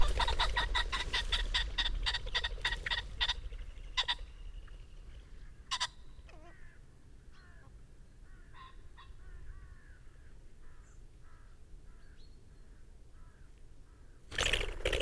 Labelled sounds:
Common Pheasant (Phasianus colchicus)
- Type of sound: alarm call, call, flight call
- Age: adult
- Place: Ryedale District, (near West Lutton), North Yorkshire, England, United Kingdom
- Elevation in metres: 90
- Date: 2019-12-01 08:06
- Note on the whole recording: Pheasant call ... song ... parabolic ... not filtered ... background noise